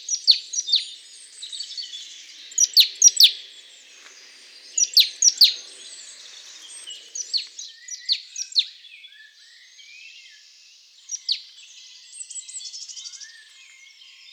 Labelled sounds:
Great Tit (Parus major)